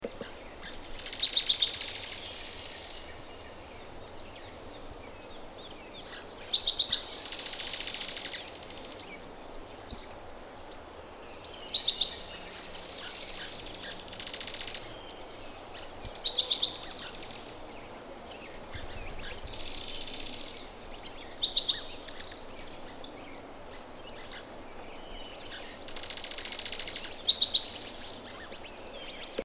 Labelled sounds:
Spotted Towhee (Pipilo maculatus)
- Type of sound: song
- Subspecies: griseipygius
- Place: Bajío Largo, Durango, Mexico
- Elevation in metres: 2300
- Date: 2015-04-13 08:28